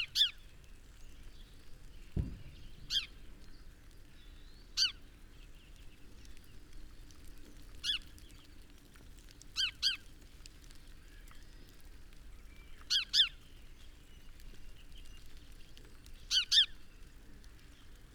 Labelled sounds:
Eurasian Tree Sparrow (Passer montanus)
- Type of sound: call